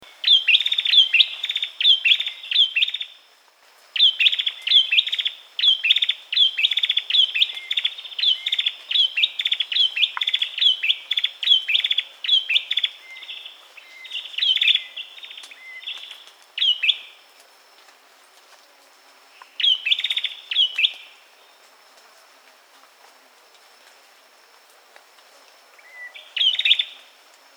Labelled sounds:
Olive-backed Tailorbird (Orthotomus sepium)
- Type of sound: song
- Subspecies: sepium
- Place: Gunung Rinjani, above Senaru, Lombok, West Nusa Tenggara, Indonesia
- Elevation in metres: 600
- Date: 2012-11-13 13:19
- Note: Probably the same bird(s) as on XC166517, XC166518 in response to playback